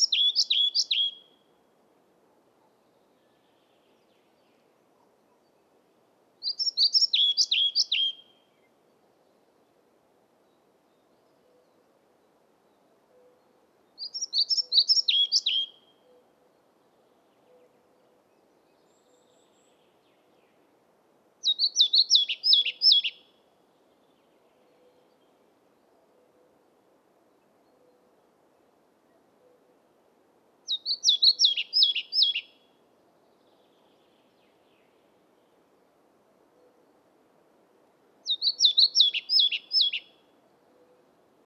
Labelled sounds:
European Pied Flycatcher (Ficedula hypoleuca)
- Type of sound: song